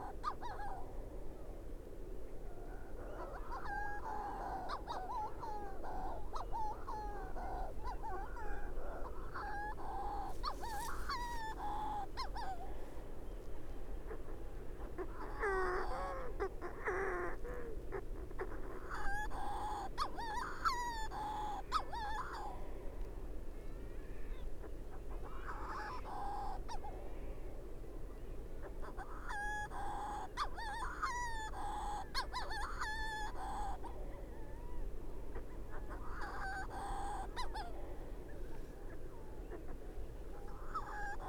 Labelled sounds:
Manx Shearwater (Puffinus puffinus)